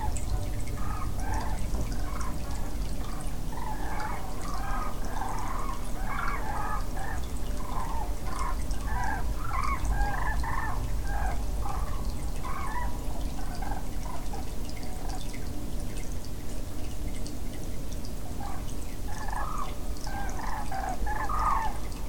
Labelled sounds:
Common Crane (Grus grus)